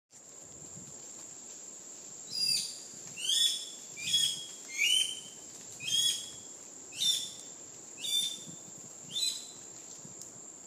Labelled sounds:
Samoan Starling (Aplonis atrifusca)
- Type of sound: call
- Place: Olosega, Olosega, Manu'a, United States
- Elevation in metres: 150
- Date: 2016-02-22 07:30
- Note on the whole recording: Similar series of very loud (much louder than typical SAST song) calls similar to XC314955 but by a single bird with no chorus of birds responding in background. This bird was in an area that was far less dense with other SASTs. From about 35ft away up in a large mango tree. A Wattled Honeyeater vocalizes loudly at about 0:14